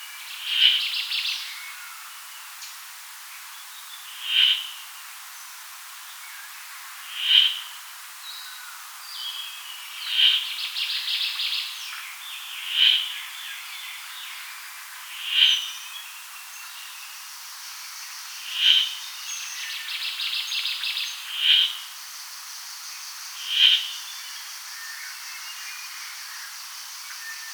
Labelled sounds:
Dark Batis (Batis crypta)
- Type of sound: song
- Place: Dibililo camp, Mafwemiro forest, Mpwapwa, Dodoma Region, Tanzania
- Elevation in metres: 1972
- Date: 2019-06-10 06:44